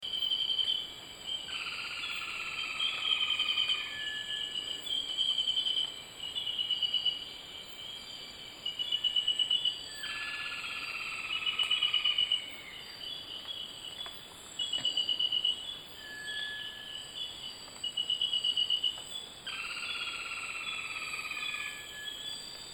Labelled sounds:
Olive-backed Foliage-gleaner (Automolus infuscatus)
- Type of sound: call
- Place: Carauari, State of Amazonas, Brazil
- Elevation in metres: 90
- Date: 2015-07-08 07:00